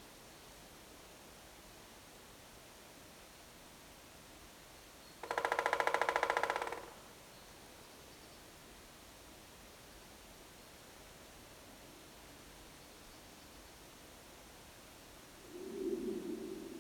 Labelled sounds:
Eurasian Three-toed Woodpecker (Picoides tridactylus)
- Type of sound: drumming